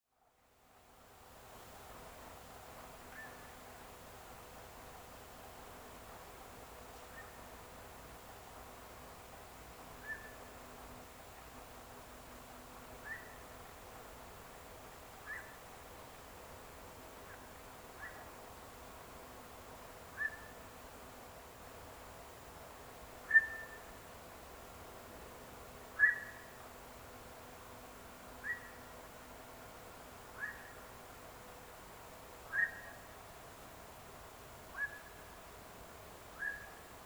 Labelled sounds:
Black-crowned Night Heron (Nycticorax nycticorax)
- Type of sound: nocturnal flight call
- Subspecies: nycticorax
- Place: Tianlin Community, Shanghai, China
- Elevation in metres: 10
- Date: 2022-05-17 01:00